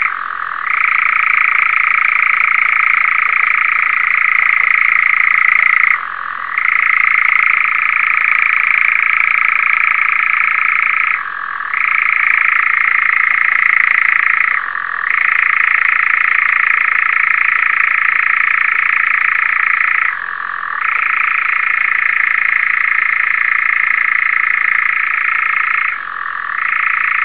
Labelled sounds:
European Nightjar (Caprimulgus europaeus)
- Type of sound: song